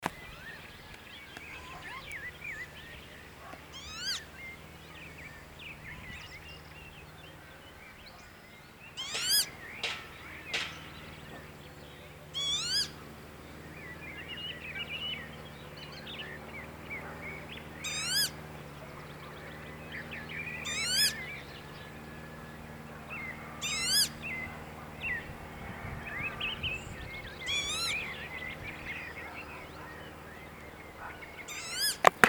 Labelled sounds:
Northern Lapwing (Vanellus vanellus)
- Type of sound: flight call
- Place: Gmina Zator, Oświęcim County, małopolskie, Poland
- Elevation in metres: 20
- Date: 2015-06-16 11:00